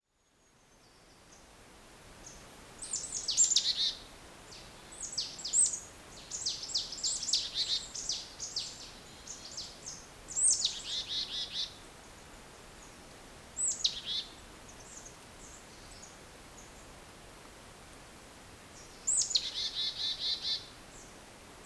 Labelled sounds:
Marsh Tit (Poecile palustris)
- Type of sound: call
- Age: adult
- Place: Ripe di Civitella, TE, Italy
- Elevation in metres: 700
- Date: 2024-02-21 17:00
- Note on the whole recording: A pair feeding on spruce